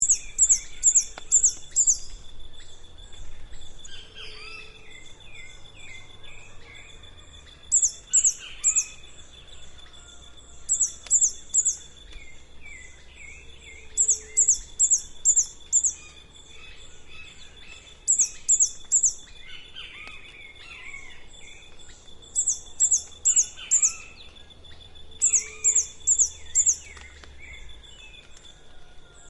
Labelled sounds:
White-chinned Sapphire (Chlorestes cyanus)
- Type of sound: song
- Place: Reserva Ecológica de Guapi Açu (REGUA), RJ, Brazil
- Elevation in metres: 30
- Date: 2011-11-20 06:25
- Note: Natural song Recorded from the footpaths around the large wetlands near the lodge